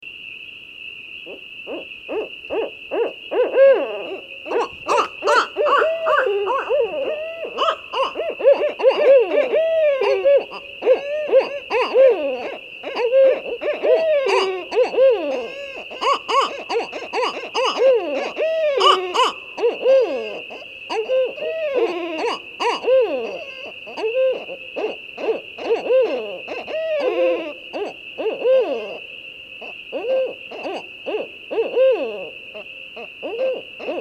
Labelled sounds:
Barred Owl (Strix varia)
- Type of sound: call
- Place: Day Creek Campground, Pocahontas Co., West Virginia, United States
- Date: 2010-05-03 22:30
- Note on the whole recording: 'caterwauling' from a pair of birds; the higher pitched one is presumed to be the female